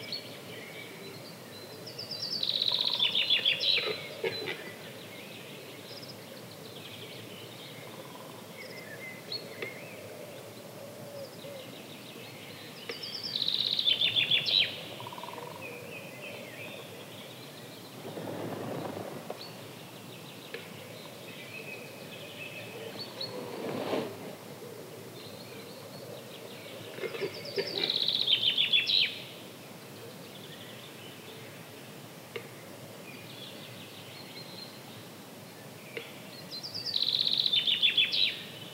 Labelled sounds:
Western Capercaillie (Tetrao urogallus)
- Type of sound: call